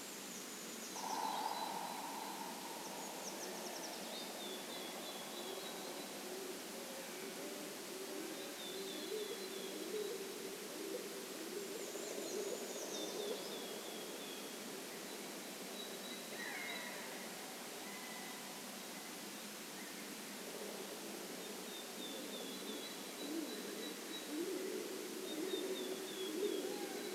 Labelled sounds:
Stock Dove (Columba oenas)